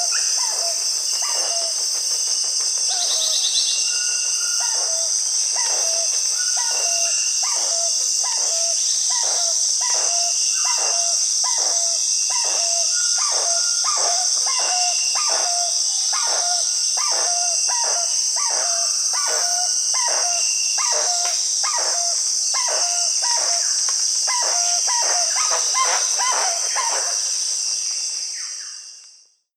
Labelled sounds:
Spix's Guan (Penelope jacquacu)
- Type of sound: call